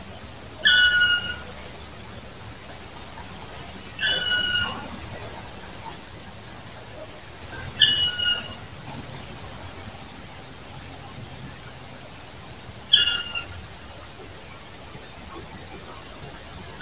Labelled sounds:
Black Woodpecker (Dryocopus martius)